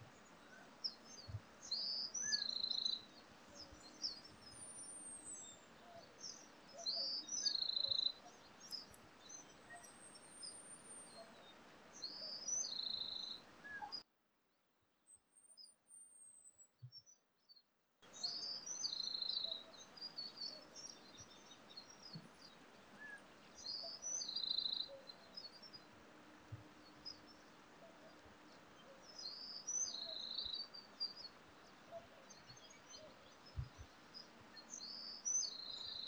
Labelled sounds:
Bewick's Wren (Thryomanes bewickii)
- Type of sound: song